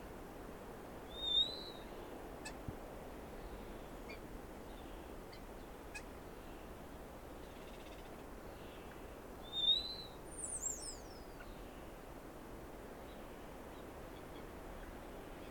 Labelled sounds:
Common Starling (Sturnus vulgaris)